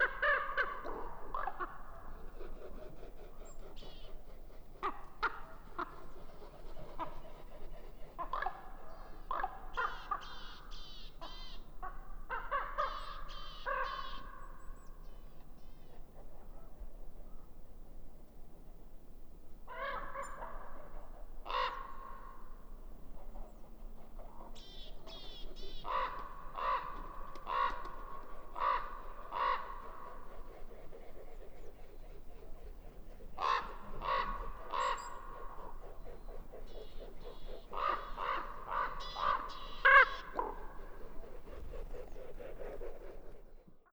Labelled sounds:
Northern Raven (Corvus corax)